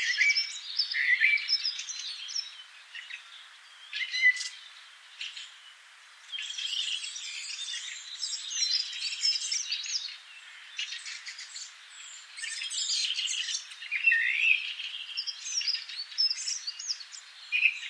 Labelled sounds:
Song Thrush (Turdus philomelos)
- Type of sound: song